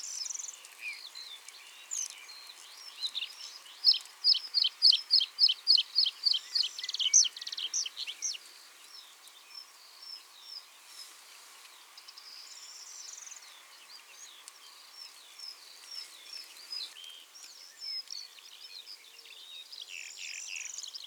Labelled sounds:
Bluethroat (Luscinia svecica)
- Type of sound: song